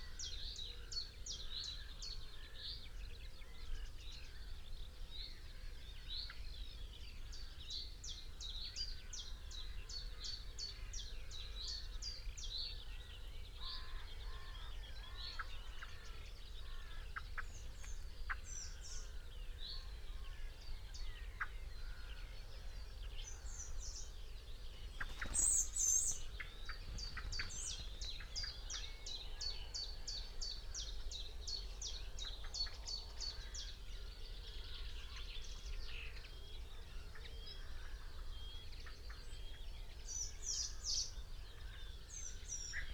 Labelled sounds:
Carrion Crow (Corvus corone)